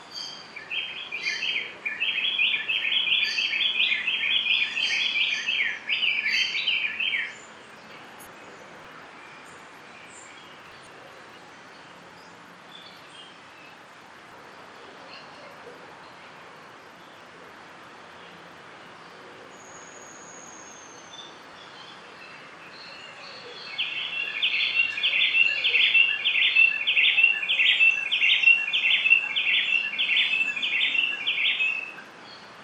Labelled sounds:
Buff-breasted Wren (Cantorchilus leucotis)
- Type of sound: song
- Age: adult
- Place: Caldas Novas-Goiás: Pousada Jardim das Primaveras, Brazil
- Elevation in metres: 700
- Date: 2022-08-27 6:56